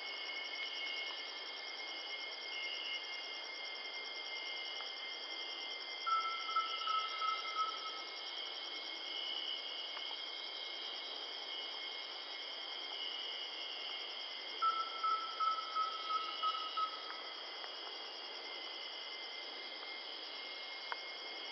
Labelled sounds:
Colima Pygmy Owl (Glaucidium palmarum)
- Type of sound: song